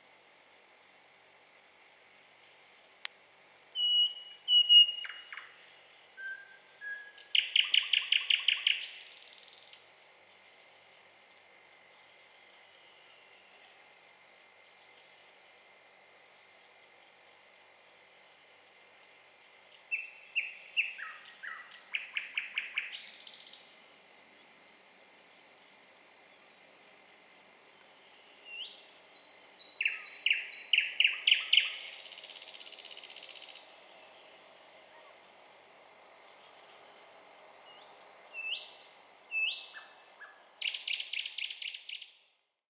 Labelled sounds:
Thrush Nightingale (Luscinia luscinia)
- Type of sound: song